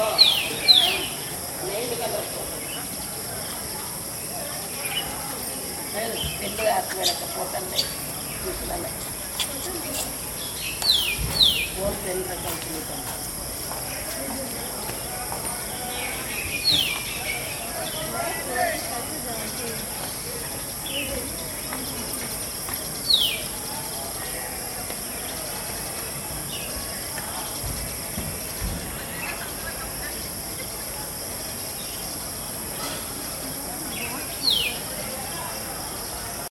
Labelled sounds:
White-headed Starling (Sturnia erythropygia)
- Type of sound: call
- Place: South Andaman, Andaman and Nicobar Islands, India
- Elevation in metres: 20
- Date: 2019-08-13 06:00